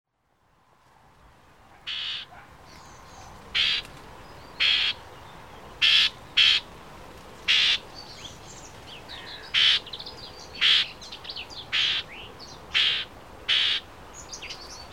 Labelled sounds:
Common Whitethroat (Curruca communis)
- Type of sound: alarm call
- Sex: female
- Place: Mannheim, Karlsruhe, Baden-Württemberg, Germany
- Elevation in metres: 90
- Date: 2015-06-14 07:30
- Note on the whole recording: Alarm calls of a female Whitethroat leading fledged immatures through some thornbushes on the banks of the river Rhine. Recording Equipment: Sennheiser ME 67, Sound devices 702